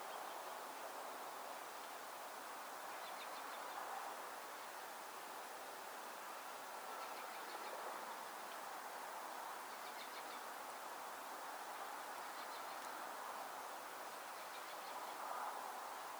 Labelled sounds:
American Robin (Turdus migratorius)
- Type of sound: call